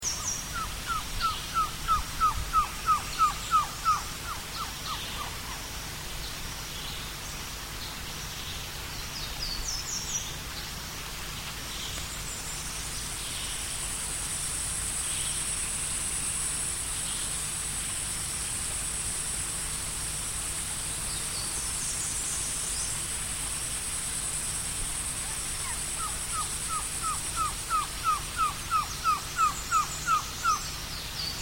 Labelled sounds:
Green-backed Trogon (Trogon viridis)
- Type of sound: song
- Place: Parque do Zizo, Sao Paulo State, Brazil
- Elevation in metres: 630
- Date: 2005-11-19 17:20
- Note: a pair calling softly to each other